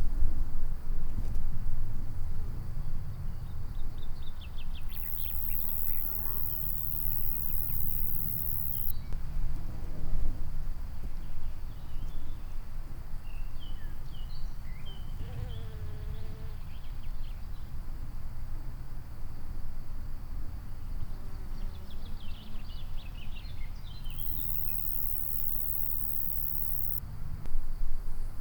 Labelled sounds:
Roesel’s Bush-cricket (Roeseliana roeselii)
- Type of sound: calling song